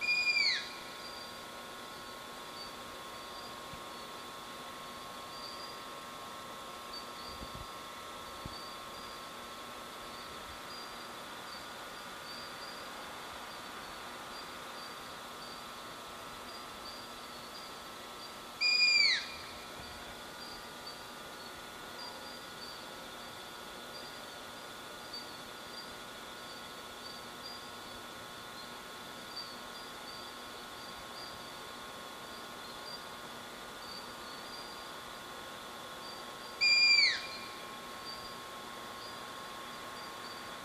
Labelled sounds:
Striped Owl (Pseudoscops clamator)
- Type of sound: CALL